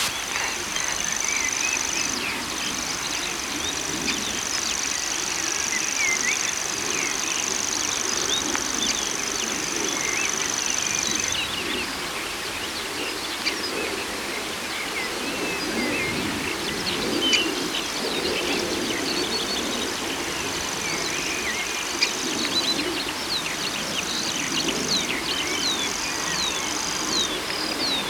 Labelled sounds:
Common Grasshopper Warbler (Locustella naevia)
- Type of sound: song
- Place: Strängnäs Municipality, Södermanland County, Sweden
- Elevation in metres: 10
- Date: 2022-05-20 15:15